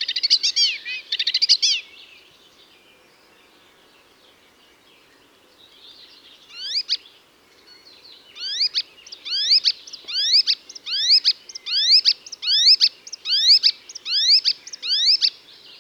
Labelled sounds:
Icterine Warbler (Hippolais icterina)
- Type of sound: song